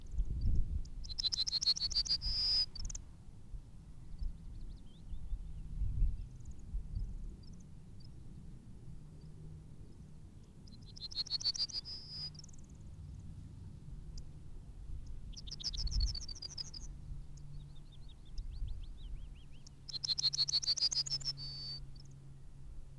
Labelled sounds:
Corn Bunting (Emberiza calandra)
- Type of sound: imitation, song
- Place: Slag heap of Buštěhrad, Kladno District, Central Bohemian Region, Czech Republic
- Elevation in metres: 360
- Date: 2012-04-26 11:00
- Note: An aberrant Corn bunting that imitated Yellowhammer. An article about this bird is to appear in Sylvia, the Journal of the Czech Society for Ornithology